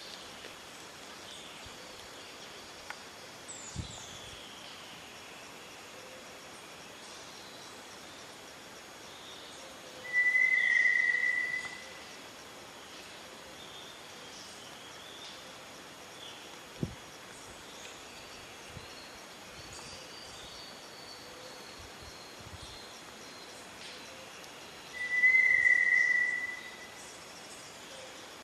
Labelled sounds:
Little Tinamou (Crypturellus soui)
- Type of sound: song